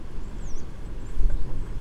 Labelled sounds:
Yellow-browed Warbler (Phylloscopus inornatus)
- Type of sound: call
- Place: Nabben, Skanör-Falsterbo, Vellinge Municipality, Skåne County, Sweden
- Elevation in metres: 0
- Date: 2023-10-03 07:25
- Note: Heard earlier in the morning, with a more typical "tsuist"-call. However at that time very distant. This is the second call which it uttered from a closer distance. However it is a bit "untypical"